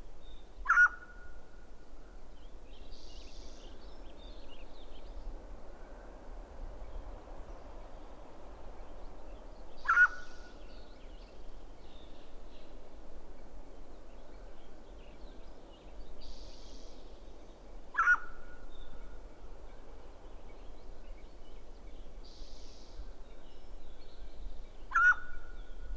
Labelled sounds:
Mountain Quail (Oreortyx pictus)
- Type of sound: call